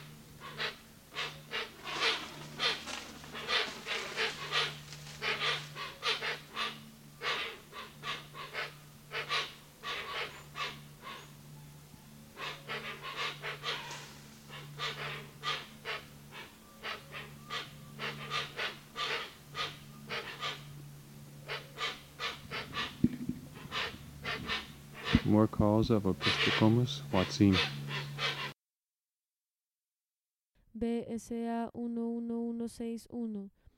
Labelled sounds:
Hoatzin (Opisthocomus hoazin)
- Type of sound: song